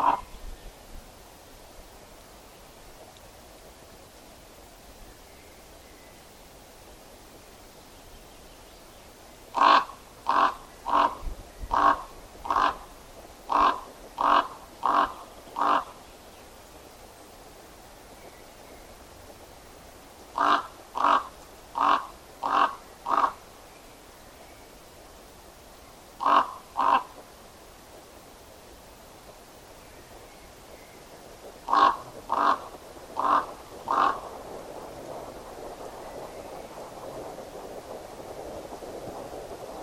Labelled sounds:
Northern Raven (Corvus corax)
- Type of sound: call